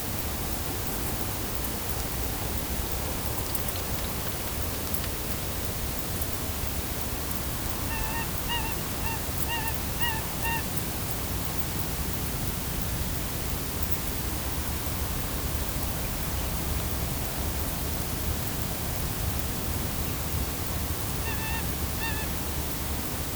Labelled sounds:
Eurasian Coot (Fulica atra)